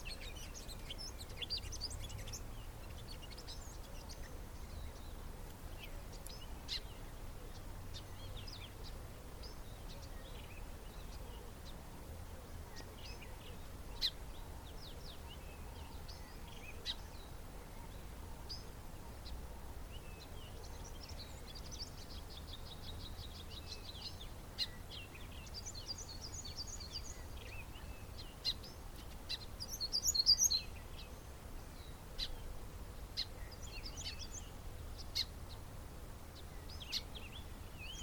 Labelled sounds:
Greater Double-collared Sunbird (Cinnyris afer)
- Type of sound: song